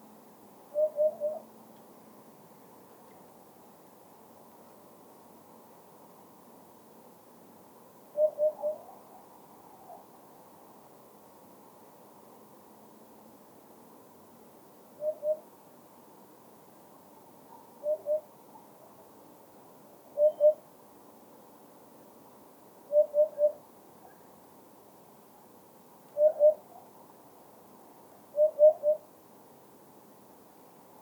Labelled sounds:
Eurasian Hoopoe (Upupa epops)
- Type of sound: song